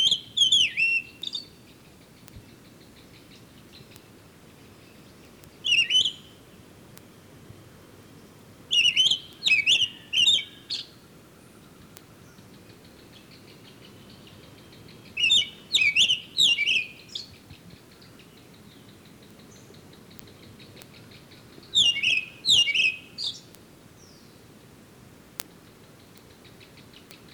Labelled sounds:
Plumbeous-backed Thrush (Turdus reevei)
- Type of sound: song